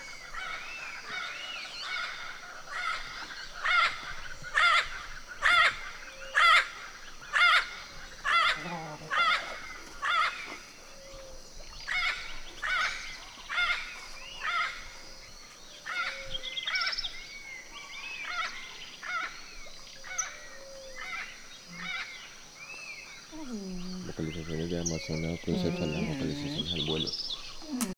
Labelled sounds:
Yellow-crowned Amazon (Amazona ochrocephala)
- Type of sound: call, flight call
- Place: Finca San Jorge, Morelia/Caquetá, Colombia
- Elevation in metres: 240
- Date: 2023-08-27 06:00